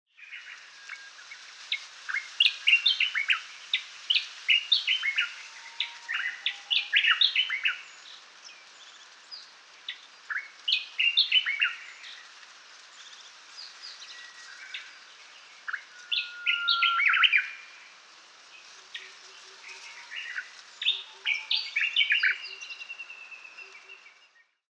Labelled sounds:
Sakhalin Grasshopper Warbler (Helopsaltes amnicola)
- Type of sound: song
- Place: Oketo Lake forest, Hokkaido, Japan
- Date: 2015-06-02 6:00